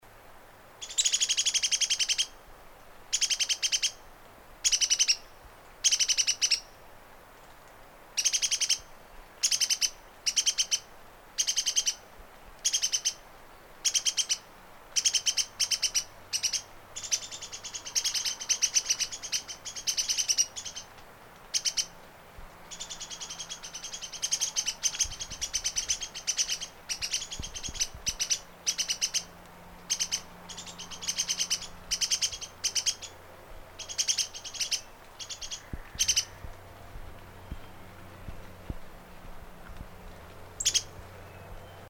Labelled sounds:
Light-crowned Spinetail (Cranioleuca albiceps)
- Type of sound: call
- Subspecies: discolor
- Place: Bosque Siberia, Santa Cruz, Bolivia
- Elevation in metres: 2600
- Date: 2014-07-10 07:58